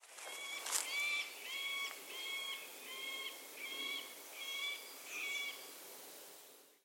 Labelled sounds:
Middle Spotted Woodpecker (Dendrocoptes medius)
- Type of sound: song
- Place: Rheden, Rheden, Gelderland, Netherlands
- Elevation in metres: 80
- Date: 2013-04-21 10:30